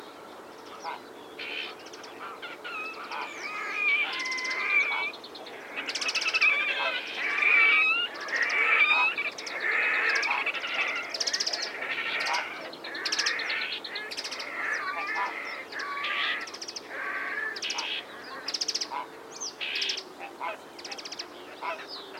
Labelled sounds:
Red-necked Grebe (Podiceps grisegena)
- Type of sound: song
- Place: Hesse (near Echzell), Darmstadt, Hessen, Germany
- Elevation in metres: 130
- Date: 2020-04-18 12:00